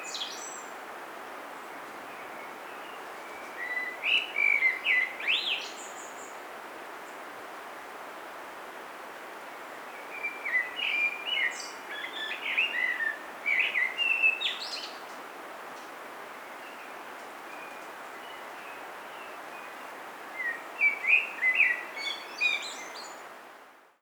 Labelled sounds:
Common Blackbird (Turdus merula)
- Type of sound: song